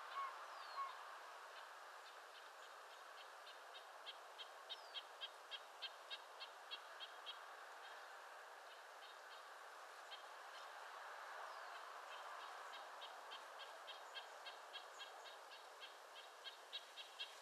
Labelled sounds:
Mountain Pygmy Owl (Glaucidium gnoma)
- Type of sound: call